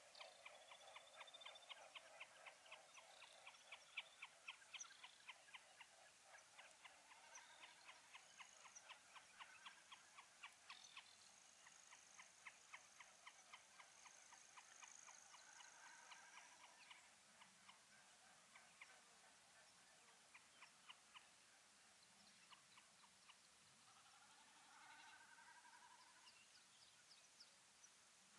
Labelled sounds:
Mute Swan (Cygnus olor)
- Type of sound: call